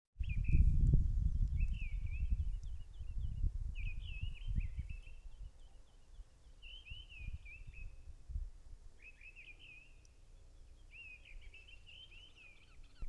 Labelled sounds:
Mistle Thrush (Turdus viscivorus)
- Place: Cuenca Alta del Manzanares (near Soto del Real), Madrid, Community of Madrid, Spain
- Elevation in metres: 1000
- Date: 2023-03-15 11:00